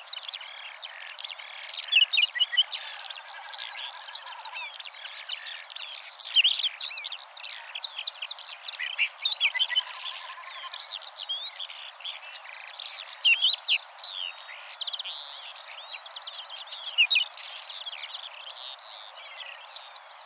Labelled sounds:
Whinchat (Saxicola rubetra)
- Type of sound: song